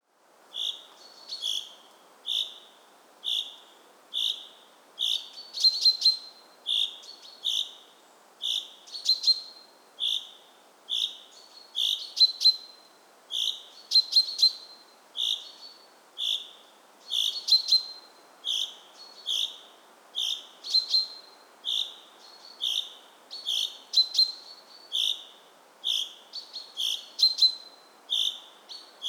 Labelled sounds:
Common Chaffinch (Fringilla coelebs)
- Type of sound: alarm call, call
- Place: Puilaurens, Aude, Occitanie, France
- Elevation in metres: 1000
- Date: 2021-07-24 18:10